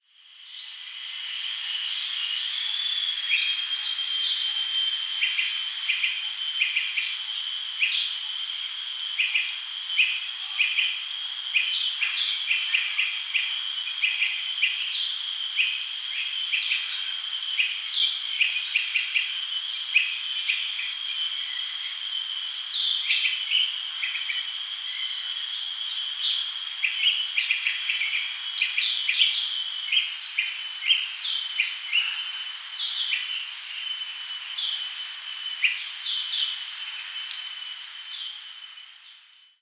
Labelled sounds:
Blue-throated Bee-eater (Merops viridis)
- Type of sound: call, flight call
- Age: adult, juvenile
- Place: BirdLife International (Asia) Office, Singapore
- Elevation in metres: 20
- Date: 2021-08-02 09:00